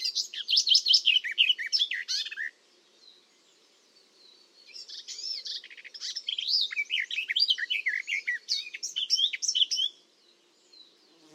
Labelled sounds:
Garden Warbler (Sylvia borin)